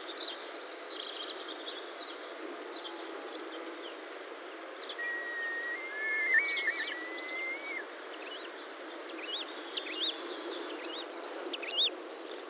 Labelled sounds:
Red Kite (Milvus milvus)
- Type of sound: call